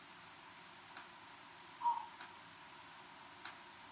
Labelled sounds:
Eurasian Bittern (Botaurus stellaris)
- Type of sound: nocturnal flight call
- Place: Edsgatan, Karlstad, Värmlands län, Sweden
- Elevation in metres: 60
- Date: 2020-10-09 05:00